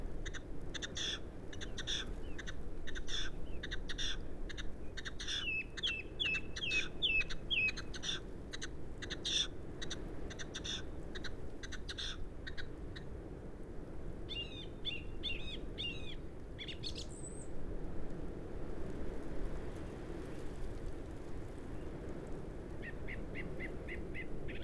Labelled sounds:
Red-legged Partridge (Alectoris rufa)
- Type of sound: song
- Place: Ryedale District (near West Lutton), North Yorkshire, England, United Kingdom
- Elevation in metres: 100
- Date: 2015-03-02 06:20
- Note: Red-legged partridge song ..? not filtered ... parabolic ... windy